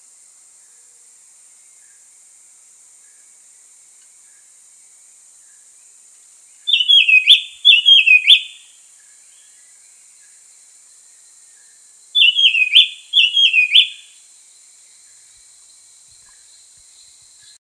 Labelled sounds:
White-breasted Wood Wren (Henicorhina leucosticta)
- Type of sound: song